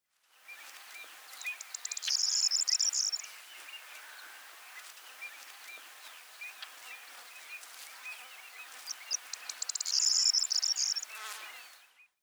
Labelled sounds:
Corn Bunting (Emberiza calandra)
- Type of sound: song
- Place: Korgalzhyn region, Akmola, Kazakhstan
- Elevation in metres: 320
- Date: 2013-06-05 17:00